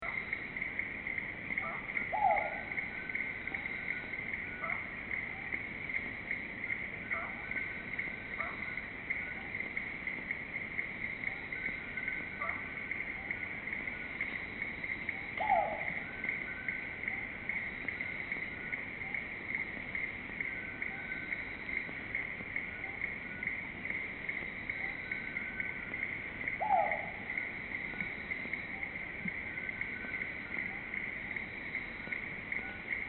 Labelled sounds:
Collared Scops Owl (Otus lettia)
- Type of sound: song
- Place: Cuc Phuong, Vietnam